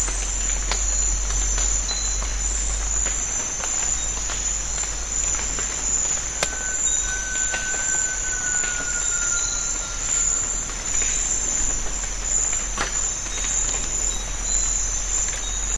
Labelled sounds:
White-winged Potoo (Nyctibius leucopterus)
- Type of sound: song